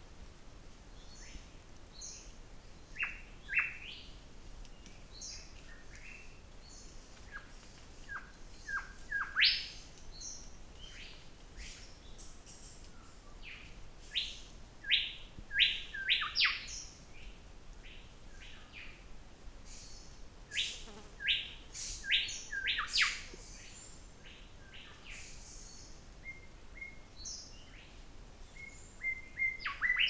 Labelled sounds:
Mangrove Golden Whistler (Pachycephala melanura)
- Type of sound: song